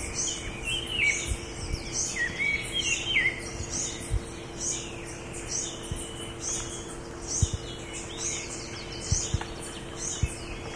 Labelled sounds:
Hooded Mountain Tanager (Buthraupis montana)